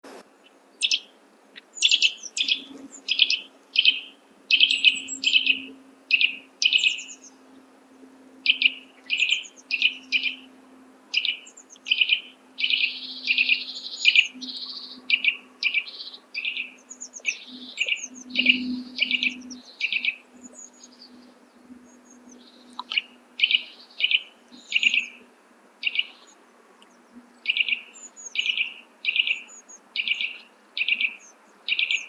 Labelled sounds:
Eurasian Nuthatch (Sitta europaea)
- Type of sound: alarm call
- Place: East of AWO-Wohnheim, Haunstetten Ost - & here Augsburger Stadtwald, Germany
- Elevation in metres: 500
- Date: 2018-01-11 10:00